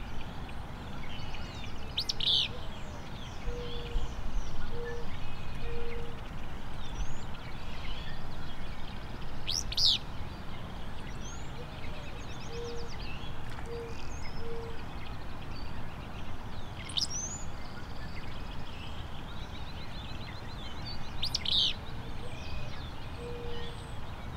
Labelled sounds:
Willow Flycatcher (Empidonax traillii)
- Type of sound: song